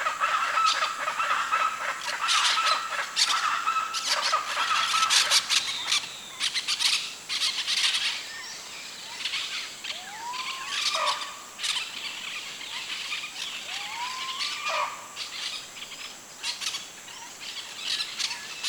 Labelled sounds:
Brown-throated Parakeet (Eupsittula pertinax)
- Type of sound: song